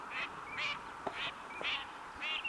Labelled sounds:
Eurasian Teal (Anas crecca)
- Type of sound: flight call
- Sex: female
- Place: Inari (near Teponmäki), Northern Lapland, Lapland, Finland
- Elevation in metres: 120
- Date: 2022-05-14 10:00